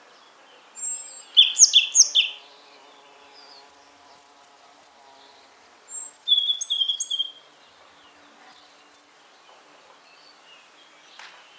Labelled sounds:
European Robin (Erithacus rubecula)
- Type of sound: song